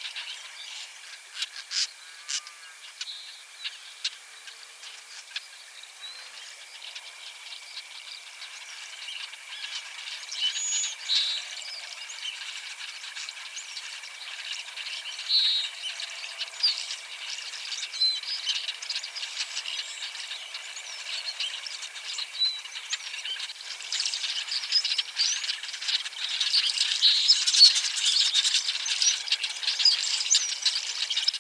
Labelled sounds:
Brewer's Blackbird (Euphagus cyanocephalus)